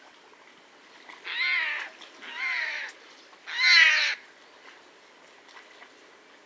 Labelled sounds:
Eurasian Jay (Garrulus glandarius)
- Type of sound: call
- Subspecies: corsicanus
- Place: Pianottoli-Caldarello, Corse-du-Sud, Corse, France
- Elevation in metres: 80
- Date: 2019-04-09 14:30